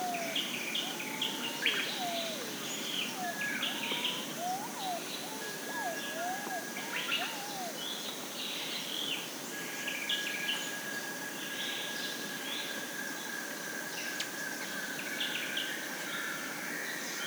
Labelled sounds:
Ashy-headed Green Pigeon (Treron phayrei)
- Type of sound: call